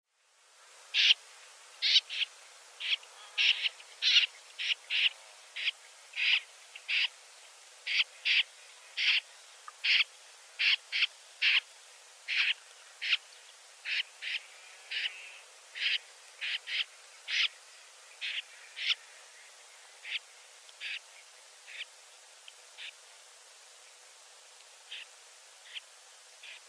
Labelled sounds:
Common Snipe (Gallinago gallinago)
- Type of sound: call
- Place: Coastal meadows near Põgari-Sassi, Estonia
- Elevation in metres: 0
- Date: 2017-09-12 09:05
- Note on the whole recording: Migration. Recorded from webcam Põgari-Sassi, Ridala vald, Lääne Maakond, Estonia